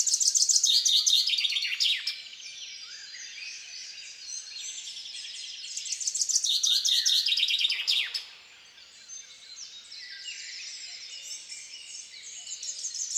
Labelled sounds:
Common Chaffinch (Fringilla coelebs)
- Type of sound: song